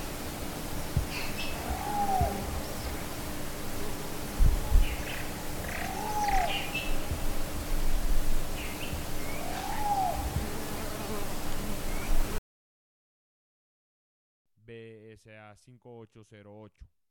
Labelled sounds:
Ruddy Pigeon (Patagioenas subvinacea)